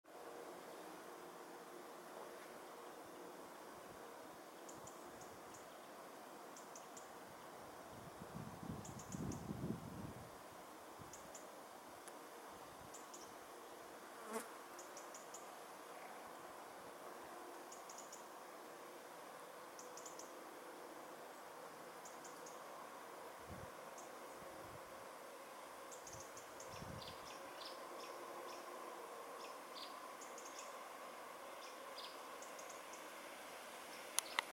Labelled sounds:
European Robin (Erithacus rubecula)
- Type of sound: call
- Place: Ezor Petah Tikva (near Petah Tikva), Petach Tikva, Center District, Israel
- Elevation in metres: 30
- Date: 2015-11-08 14:00
- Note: There are 3 sounds in this recording * from beginning -- a bird calling constantly * 0:13 -- insect * 0:26 -- another bird calling very loudly